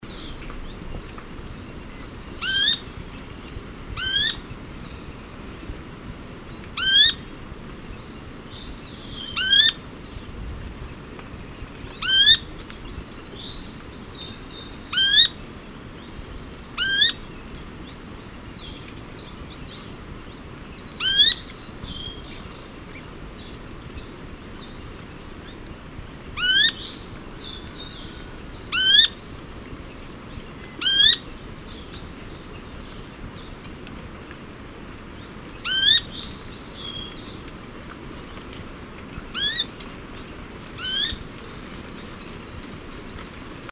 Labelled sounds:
Rufous Spinetail (Synallaxis unirufa)
- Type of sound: song
- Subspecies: unirufa
- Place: Sucumbíos: 3 km E Santa Bárbara, Ecuador
- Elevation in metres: 2700
- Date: 1991-09-20 06:16